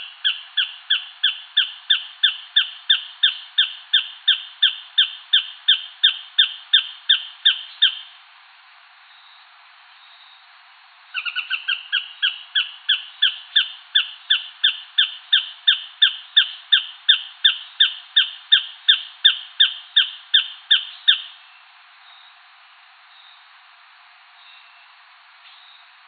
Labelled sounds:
Choco Tapaculo (Scytalopus chocoensis)
- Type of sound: song